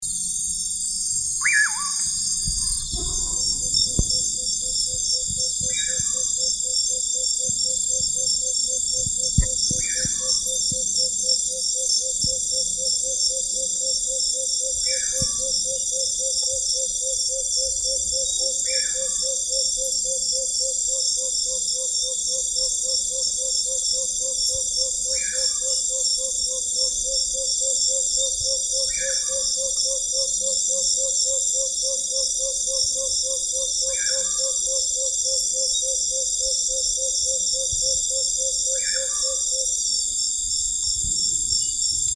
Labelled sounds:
Tawny-bellied Screech Owl (Megascops watsonii)
- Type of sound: song
- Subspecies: usta
- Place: Brazil Fazenda Fartura, Municipio de Santana do Araguaia, Pará, Brazil
- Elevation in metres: 210
- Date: 2008-05-07 19:04